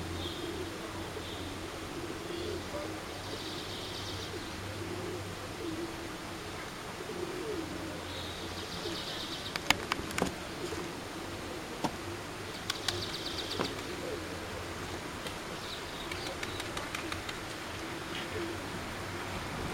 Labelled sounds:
Rock Dove (Columba livia)
- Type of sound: song